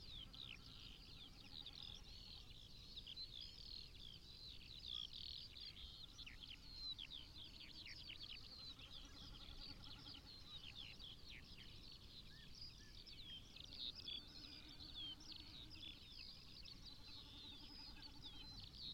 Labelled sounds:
Common Snipe (Gallinago gallinago)